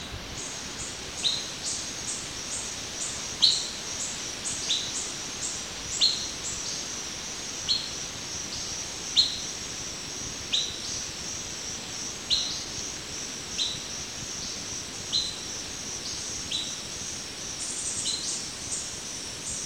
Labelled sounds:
Great Curassow (Crax rubra)
- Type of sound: call
- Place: La Selva CR, Heredia, Costa Rica
- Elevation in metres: 0
- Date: 1991-12-25 07:00
- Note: ID certainty 100%. (Archiv. tape 21 side A track 34 seq. A)